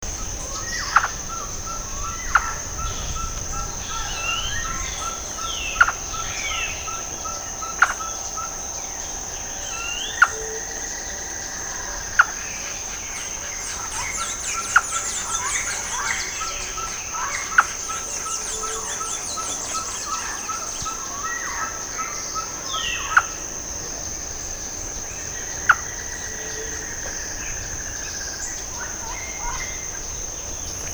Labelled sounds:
Black-headed Trogon (Trogon melanocephalus)
- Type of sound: call
- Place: Playa Azul, Tarcoles, Puntarenas, Costa Rica
- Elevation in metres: 1
- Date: 2012-01-27
- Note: I was about to record the Ferruginous Pygmy Owl when the trogon flew in and started to call just above my head. The place was alive with birds, as one can hear!